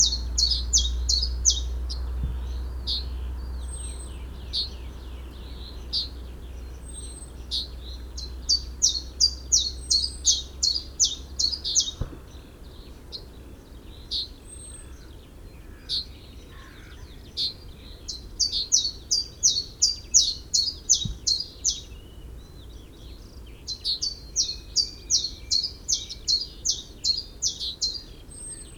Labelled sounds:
Common Chiffchaff (Phylloscopus collybita)
- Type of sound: song
- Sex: male
- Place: Ryedale District (near West Heslerton), North Yorkshire, England, United Kingdom
- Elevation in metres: 170
- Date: 2012-04-09 07:25
- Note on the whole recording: Common chiff chaff calling ... parabolic reflector ... not filtered